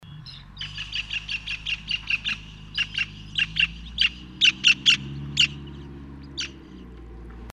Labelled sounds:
Black-capped Kingfisher (Halcyon pileata)
- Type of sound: flight call
- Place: Pak Thale, Phetchaburi, Thailand
- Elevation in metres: 0
- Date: 2012-10-30 07:30
- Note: At the edge of the mangroves